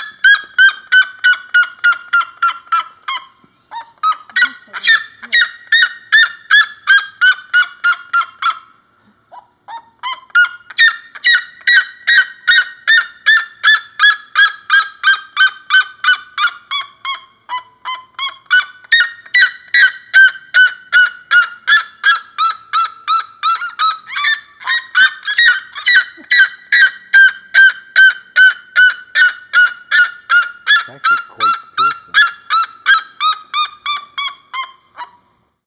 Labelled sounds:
Red-legged Seriema (Cariama cristata)